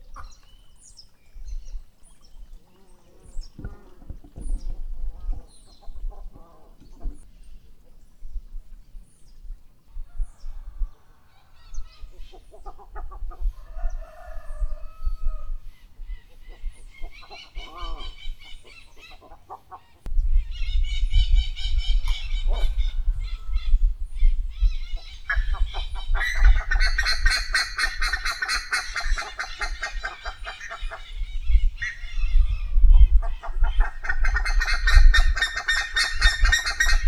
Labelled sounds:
Buff-necked Ibis (Theristicus caudatus)
- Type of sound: call, song
- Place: Reserva do Setor Sítio de Recreio Caraíbas-Goiânia, Goiás, Brazil
- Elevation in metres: 750
- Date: 2021-10-13 8:15